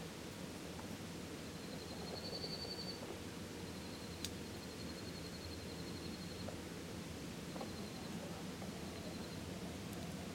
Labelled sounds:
Bronze-winged Courser (Rhinoptilus chalcopterus)
- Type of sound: call